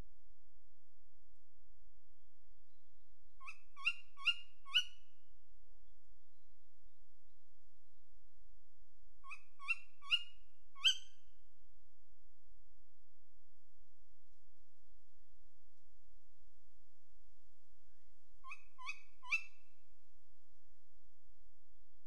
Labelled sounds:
Tawny Owl (Strix aluco)
- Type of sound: call